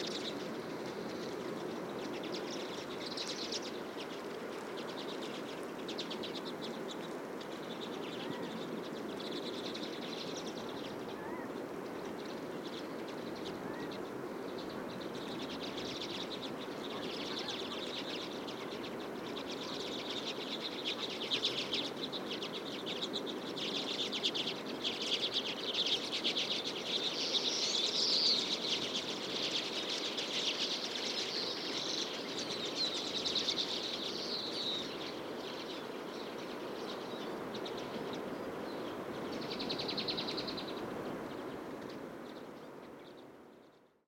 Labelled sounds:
Common Redpoll (Acanthis flammea)